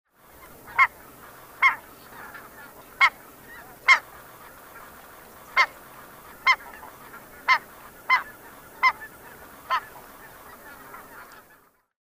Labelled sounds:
Ross's Goose (Anser rossii)
- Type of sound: flight call
- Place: Vendel Road, Salton Sea NWR, Brawley, Imperial County, California, United States
- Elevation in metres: -70
- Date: 2017-12-30 14:30
- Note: One in flight, Ross' and perhaps Snow Geese in background